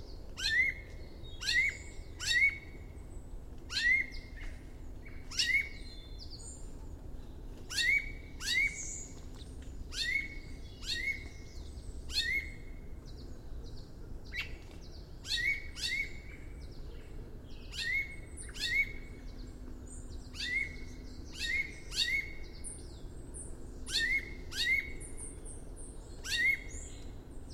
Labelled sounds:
White-throated Thrush (Turdus assimilis)
- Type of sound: call